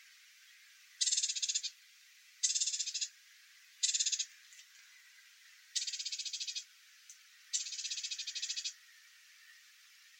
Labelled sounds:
Lesser Whitethroat (Curruca curruca)
- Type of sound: call
- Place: Kupina, Općina Oprisavci, Brodsko-posavska županija, Croatia
- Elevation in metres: 80
- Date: 2021-09-05 08:30
- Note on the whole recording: Cca. three birds foraging in Crataegus sp and Prunus spinosa bushes; HPF, on one part slightly shortened interval (unedited version: XC672349), same birds also as XC672345